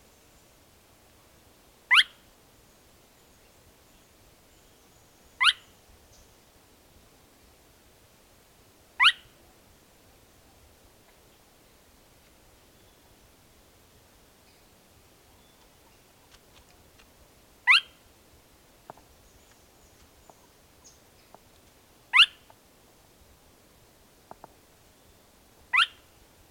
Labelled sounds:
Blackish Tapaculo (Scytalopus latrans)
- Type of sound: call